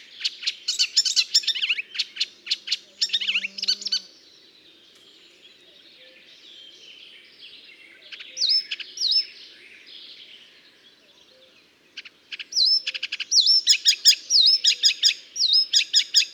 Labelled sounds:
Icterine Warbler (Hippolais icterina)
- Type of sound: song